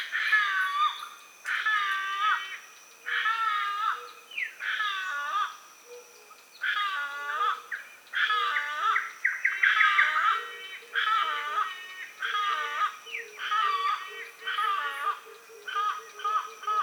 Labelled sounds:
Yellow-casqued Hornbill (Ceratogymna elata)